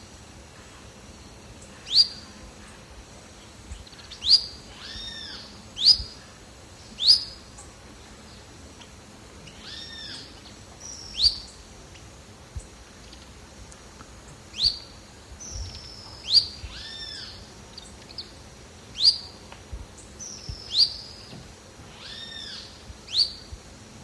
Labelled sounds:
Yellow-olive Flatbill (Tolmomyias sulphurescens)
- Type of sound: song